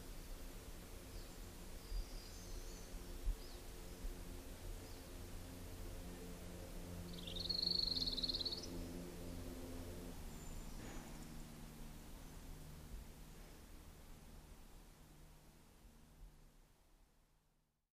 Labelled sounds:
Orange-crowned Warbler (Leiothlypis celata)
- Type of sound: song